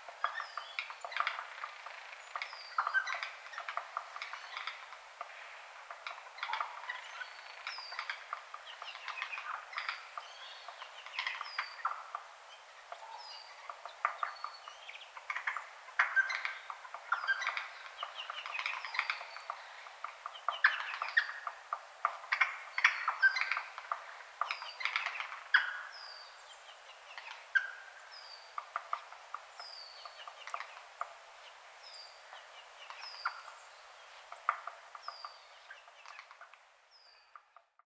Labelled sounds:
Eurasian Jay (Garrulus glandarius)